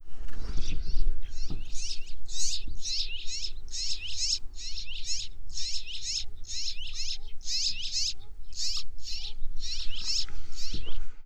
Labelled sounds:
Rock Sparrow (Petronia petronia)
- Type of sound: call
- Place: Ögiy, O'giinuur, Arkhangai, Mongolia
- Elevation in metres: 1300
- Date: 2023-05-30 10:45